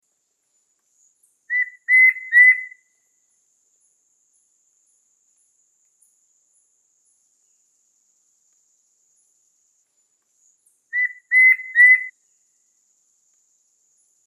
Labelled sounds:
Yellow-breasted Antpitta (Grallaria flavotincta)
- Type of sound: song
- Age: adult
- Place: Mindo, Pichincha, Ecuador
- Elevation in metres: 2000
- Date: 2020-04-01 14:00